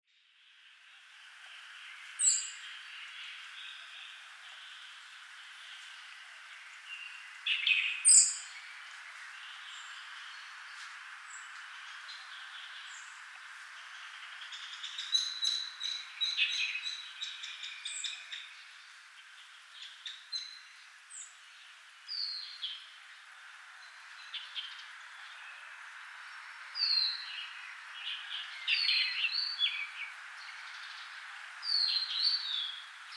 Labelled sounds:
Pale Thrush (Turdus pallidus)
- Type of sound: call, song
- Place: Tianlin Community, Shanghai, China
- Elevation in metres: 10
- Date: 2022-03-23 07:00